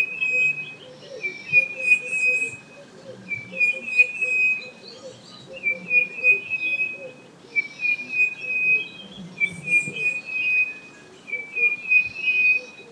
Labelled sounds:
Orange-breasted Bushshrike (Chlorophoneus sulfureopectus)
- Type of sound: song